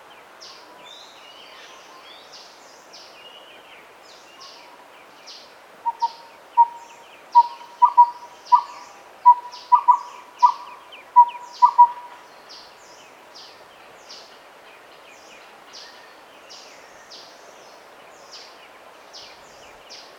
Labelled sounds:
Collared Owlet (Taenioptynx brodiei)
- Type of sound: song